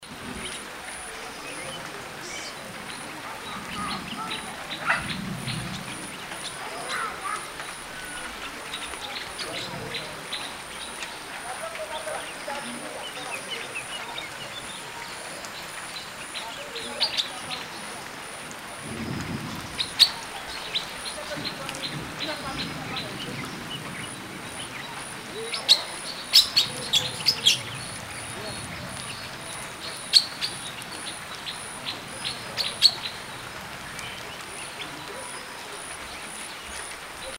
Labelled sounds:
Black-necked Weaver (Ploceus nigricollis)
- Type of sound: call
- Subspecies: brachypterus
- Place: Boseme Inn, Mundemba, Cameroon
- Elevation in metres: 100
- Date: 2012-03-28
- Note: Several birds moving through the garden during a rain shower